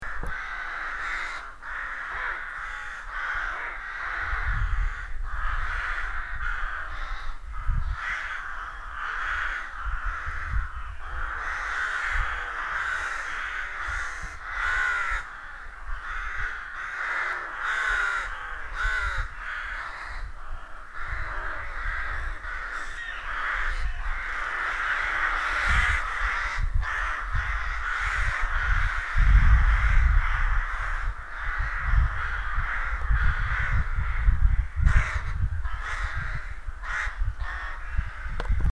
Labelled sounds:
Rook (Corvus frugilegus)
- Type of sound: call, flight call
- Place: Setter, Shetland Islands, Scotland, United Kingdom
- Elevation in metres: 30
- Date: 2022-09-19 07:00